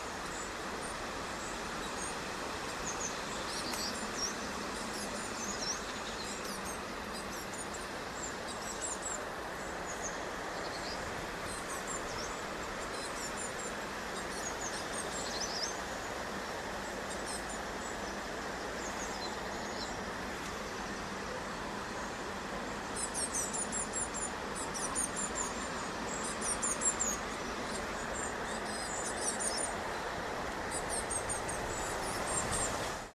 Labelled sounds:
Eurasian Blue Tit (Cyanistes caeruleus)